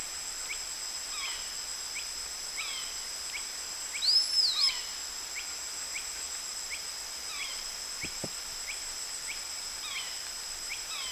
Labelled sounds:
Double-toothed Kite (Harpagus bidentatus)
- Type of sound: call, song
- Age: adult
- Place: Bella Flor (near Muymanu), Nicolas Suarez, Departamento de Pando, Bolivia
- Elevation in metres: 190
- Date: 2022-10-06 17:41
- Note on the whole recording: in dense scrub some birds in the background